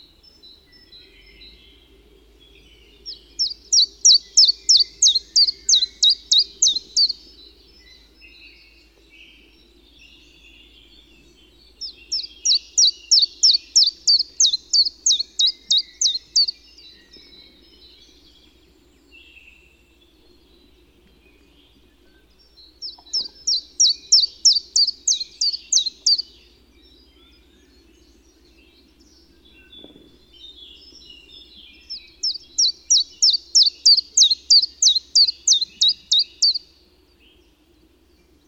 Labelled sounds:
Common Chiffchaff (Phylloscopus collybita)
- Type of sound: song